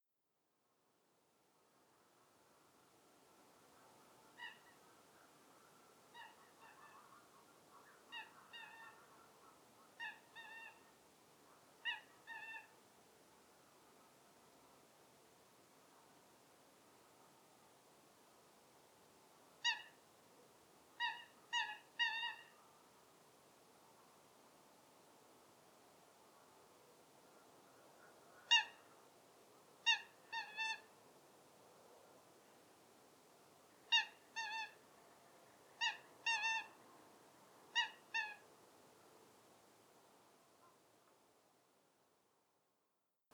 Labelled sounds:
Eurasian Coot (Fulica atra)
- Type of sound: flight call
- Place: Arnhem, Arnhem, Gelderland, Netherlands
- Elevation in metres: 10
- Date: 2017-03-30 01:47